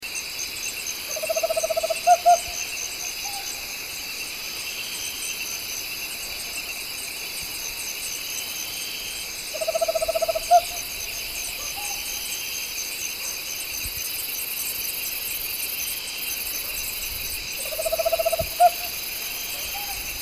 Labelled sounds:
Tropical Screech Owl (Megascops choliba)
- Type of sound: song
- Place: Reinita Azul ProAves reserve, Colombia
- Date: 2010-04-18